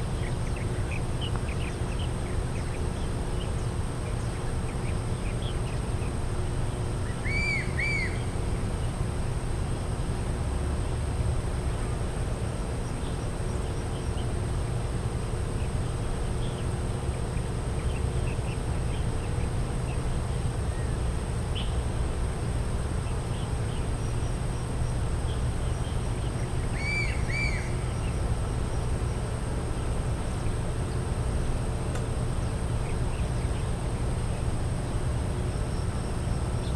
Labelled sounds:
Crested Serpent Eagle (Spilornis cheela)
- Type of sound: song